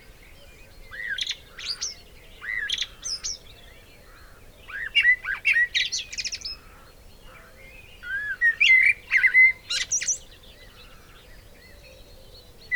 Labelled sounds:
Common Blackbird (Turdus merula)